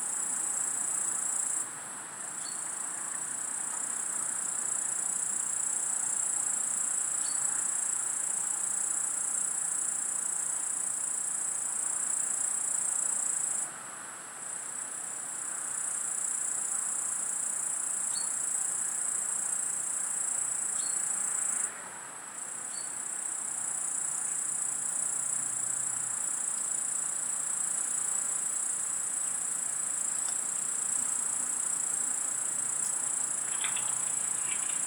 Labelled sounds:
Common Chaffinch (Fringilla coelebs)